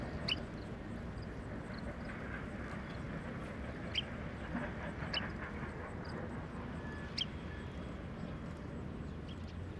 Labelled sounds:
Long-billed Pipit (Anthus similis)
- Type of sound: flight call
- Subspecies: decaptus
- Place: Wamm Farms, Dibba Al Fujairah, Fujairah, United Arab Emirates
- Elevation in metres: 20
- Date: 2022-10-27 12:00